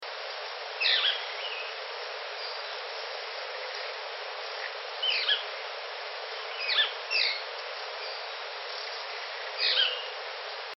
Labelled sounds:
White-bearded Manakin (Manacus manacus)
- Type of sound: song
- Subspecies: interior
- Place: Finca El Danubio, Morelia (Caquetá), Colombia
- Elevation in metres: 400
- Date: 2020-04-16 08:00